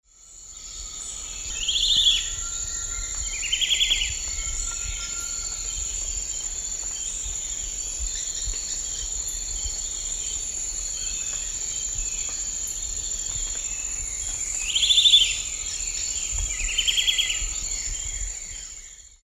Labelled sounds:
Spotted Woodcreeper (Xiphorhynchus erythropygius)
- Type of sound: song
- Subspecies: aequatorialis
- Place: Esmeraldas: Playa de Oro, village and vicinity, Río Santiago, Ecuador
- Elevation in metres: 130
- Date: 1997-02-23